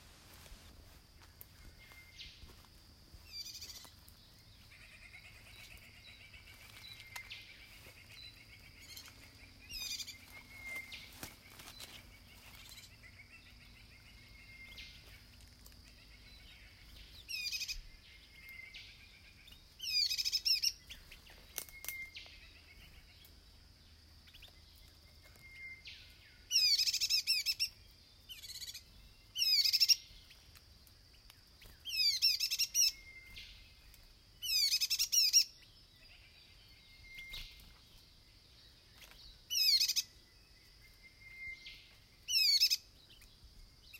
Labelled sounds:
Slender-billed White-eye (Zosterops tenuirostris)
- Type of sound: call
- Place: Red Road Entrance, Norfolk Island National Park, Australia
- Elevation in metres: 200
- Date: 2018-12-05 09:30
- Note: This is the raw, unedited recording, taken on my iPhone. The recording was taken on an unsealed road right near the entrance of the National Park (Red Road entrance). The habitat was bordering private cleared property on one side, a Cherry guava thicket (Psidium cattleianum) on another side, and some native hardwood forest on another side. I was standing near a small native hardwood (can't remember the species) and a very curious adult Slender-billed White-eye of unknown sex was observing me and calling as it did so. The recording captures the calls of this single individual plus the call of one other individual very briefly around 0:28. There were multiple other Slender-billed White-eyes in the same tree (I can't remember how many but definitely <8). The plumage appeared to be fully adult. I was standing around 1-2m from the tree, so had a completely unobscured view of the calling bird. The other Slender-bills did not seem interested in my presence. Norfolk Parakeet and Norfolk Golden Whistler are calling in the background